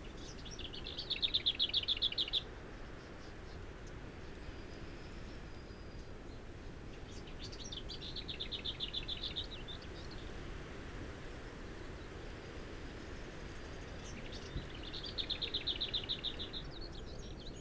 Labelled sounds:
Lesser Whitethroat (Curruca curruca)
- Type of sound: song